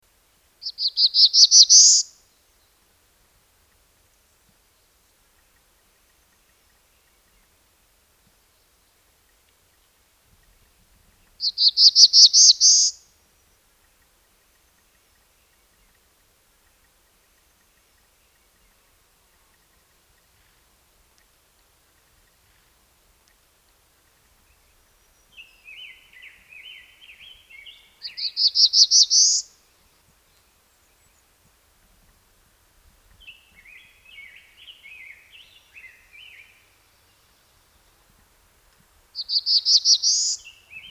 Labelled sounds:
Black-throated Blue Warbler (Setophaga caerulescens)
- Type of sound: song
- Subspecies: cairnsi
- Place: Red Spruce Knob, Pocahontas Co., West Virginia, United States
- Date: 2010-05-04 09:30